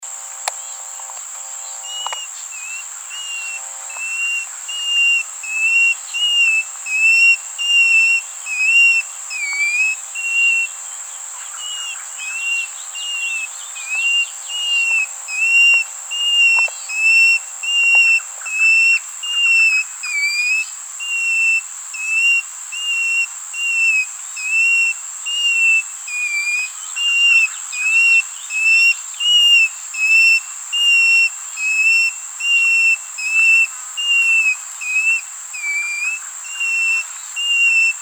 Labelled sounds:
White-bellied Seedeater (Sporophila leucoptera)
- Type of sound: call, song
- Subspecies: leucoptera
- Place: S Pocone on Transpantaneira, Mato Grosso, Brazil
- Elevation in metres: 115
- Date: 2011-02-21 10:34
- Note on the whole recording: Response to playback from a male, starting softly, then a rapid jumbled series, before settling on 'typical' pace. Perched 3-4m up in low dead branches of taller tree along highway in cerrado. Mic provided strange humming at start of recording. Photo: